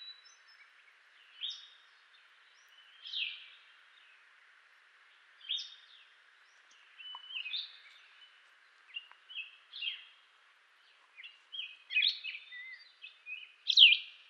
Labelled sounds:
Plumbeous Vireo (Vireo plumbeus)
- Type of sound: song